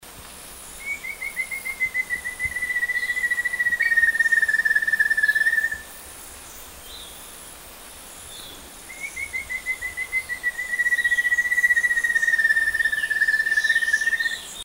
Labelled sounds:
Helmet Vanga (Euryceros prevostii)
- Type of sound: song
- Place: Chez Arol, Masoala NP, Madagascar
- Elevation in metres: 200
- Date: 2013-12-06 07:30